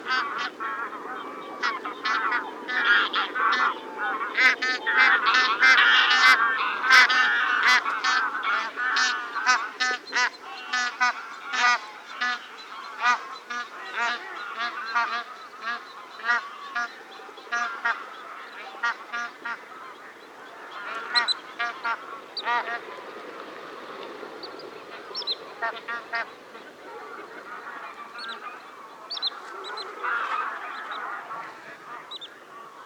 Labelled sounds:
Bar-headed Goose (Anser indicus)
- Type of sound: flight call
- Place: Zavkhan, Uvs, Mongolia
- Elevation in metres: 1100
- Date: 2022-09-06 07:30